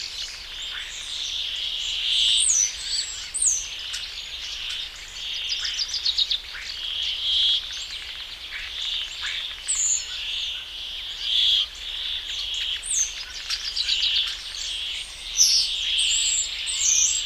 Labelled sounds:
Brambling (Fringilla montifringilla)
- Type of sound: song